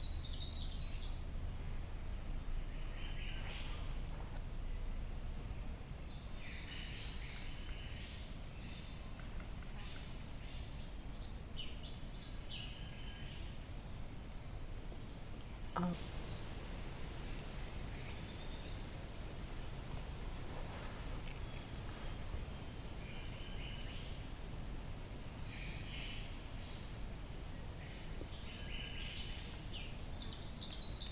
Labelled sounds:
Large-billed Scrubwren (Sericornis magnirostra)
- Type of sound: song